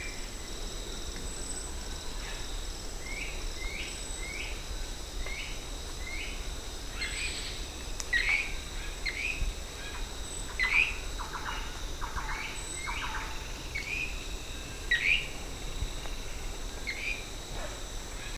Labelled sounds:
Snow-capped Manakin (Lepidothrix nattereri)
- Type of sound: song